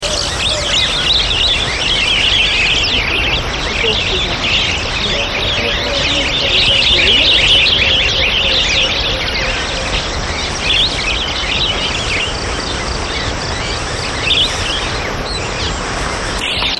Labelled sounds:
Grosbeak Starling (Scissirostrum dubium)
- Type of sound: song
- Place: Indonesia-, Indonesia
- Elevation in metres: 1300
- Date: 1989-07-20 07:00
- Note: This recording is currently restricted. Explain this. Big flock in song